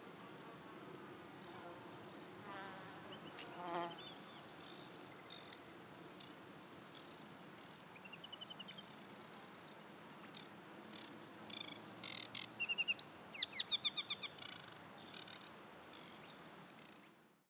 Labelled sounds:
Aquatic Warbler (Acrocephalus paludicola)
- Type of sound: song